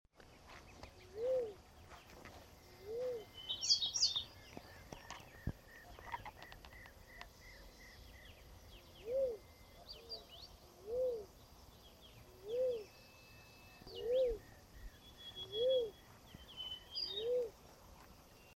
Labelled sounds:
Barred Cuckoo-Dove (Macropygia unchall)
- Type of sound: call
- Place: Lava6, Darjeeling, West Bengal, India
- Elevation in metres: 2000
- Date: 2016-05-23 06:30